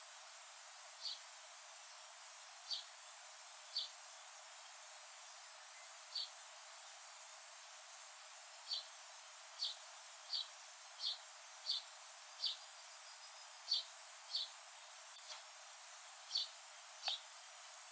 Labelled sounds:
Eurasian Tree Sparrow (Passer montanus)